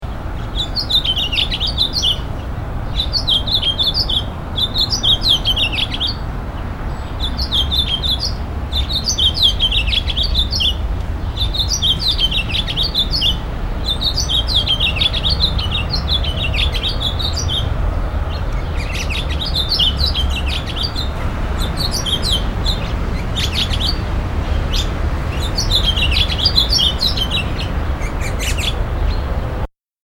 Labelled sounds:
House Finch (Haemorhous mexicanus)
- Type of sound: song
- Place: MEX, Oax, oaxaca Jardin Botanico, Mexico
- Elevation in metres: 1600
- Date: 2010-06-26
- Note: in the middle of the city, so noisy background